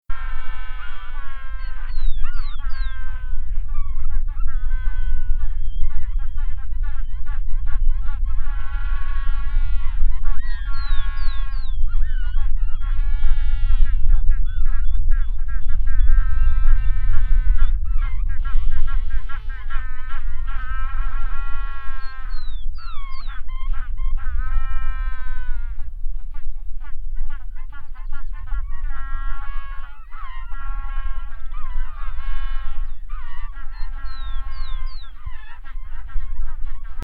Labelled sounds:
Magellanic Penguin (Spheniscus magellanicus)
- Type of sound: song
- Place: Seno Otway Penguin Colony, Chile
- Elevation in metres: 0
- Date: 2009-12-29 20:00
- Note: Evening Chorus